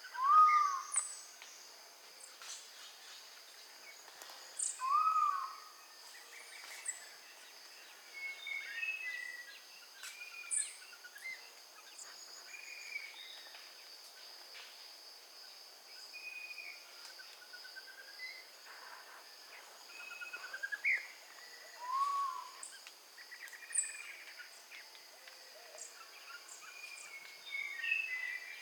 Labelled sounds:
Greyish Mourner (Rhytipterna simplex)
- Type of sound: song